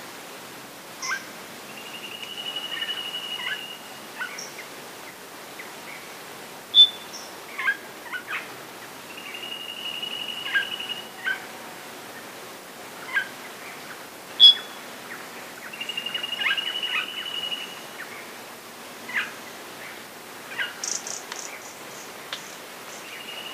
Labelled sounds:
Fiery-capped Manakin (Machaeropterus pyrocephalus)
- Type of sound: song